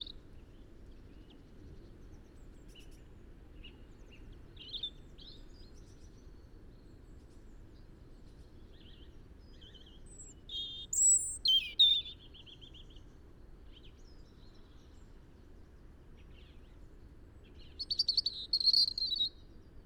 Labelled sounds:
European Robin (Erithacus rubecula)
- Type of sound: song
- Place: Ryedale District (near Helperthorpe), North Yorkshire, England, United Kingdom
- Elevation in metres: 80
- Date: 2014-02-24 07:22